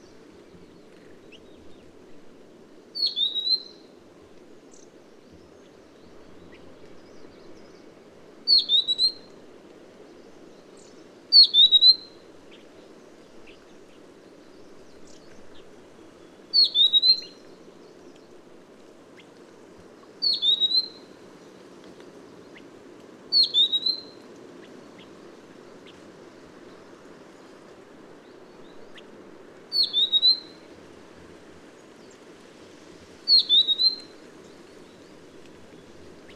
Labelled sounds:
Grey-headed Canary-flycatcher (Culicicapa ceylonensis)
- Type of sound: song